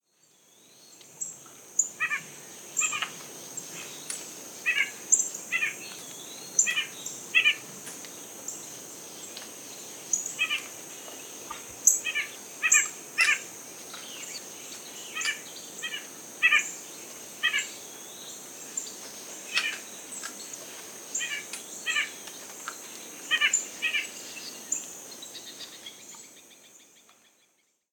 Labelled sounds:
White-breasted Nuthatch (Sitta carolinensis)
- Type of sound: call
- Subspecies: carolinensis
- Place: Skidaway Island, Chatham County, GA USA, United States
- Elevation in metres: 0
- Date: 2019-07-26 07:00
- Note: Less emphatic and shorter than earlier in the year. Area of mixed freshwater wetlands, pine and bottomland hardwoods